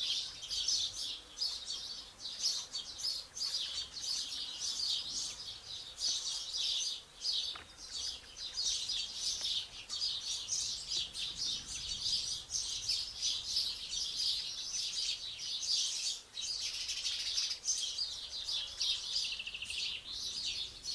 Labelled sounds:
House Sparrow (Passer domesticus)